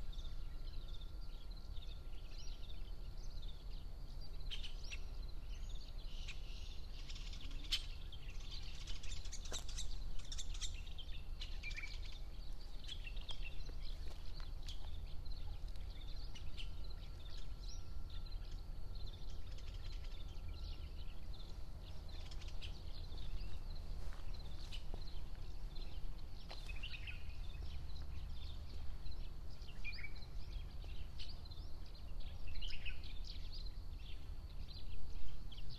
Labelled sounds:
Sind Woodpecker (Dendrocopos assimilis)
- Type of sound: call